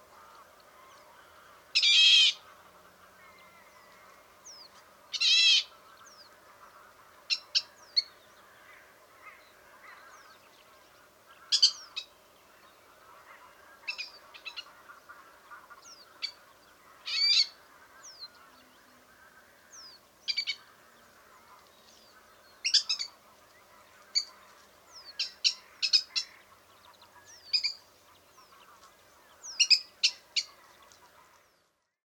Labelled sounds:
Water Rail (Rallus aquaticus)
- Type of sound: call